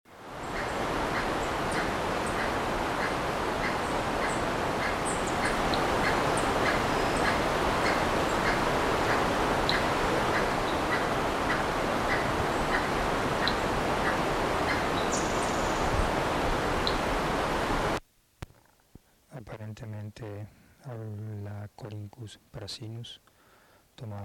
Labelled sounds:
White-throated Toucanet (Aulacorhynchus albivitta)
- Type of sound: song
- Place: Área La Ceja/Toche, Colombia
- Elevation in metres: 2800
- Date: 1988-06-11